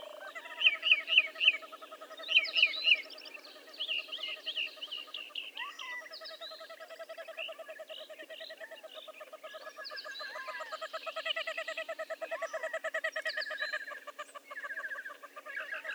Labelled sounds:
Lesser Nighthawk (Chordeiles acutipennis)